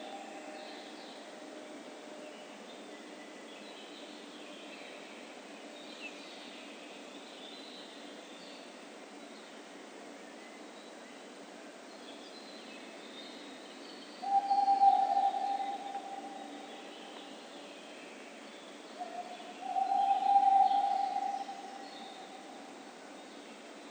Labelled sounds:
Tawny Owl (Strix aluco)
- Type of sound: song